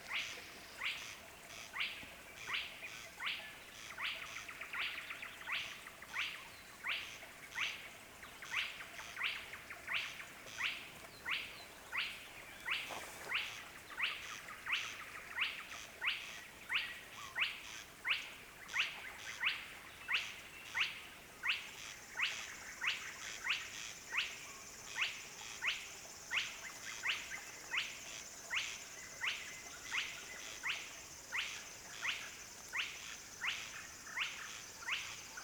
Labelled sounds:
Spotted Crake (Porzana porzana)
- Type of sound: song